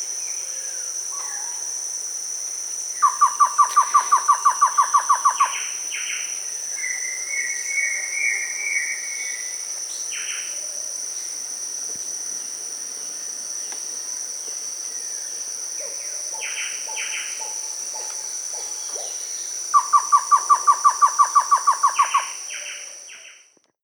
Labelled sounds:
Cocha Antshrike (Thamnophilus praecox)
- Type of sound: song